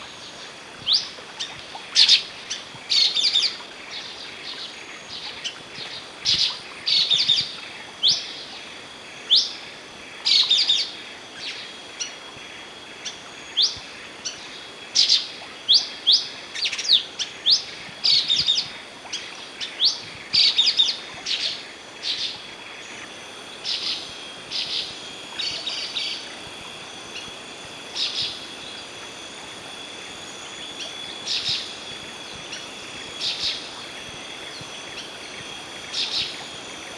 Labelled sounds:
Sultan Tit (Melanochlora sultanea)
- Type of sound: call
- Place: Khao Ka Chong Water Fall (near ตำบล ช่อง), อำเภอ นาโยง, ตรัง, Thailand
- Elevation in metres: 70
- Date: 1984-06-16 09:15
- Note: 4 in tall dead trees in previously inundated area along sandy riverbank, surrounded by forest`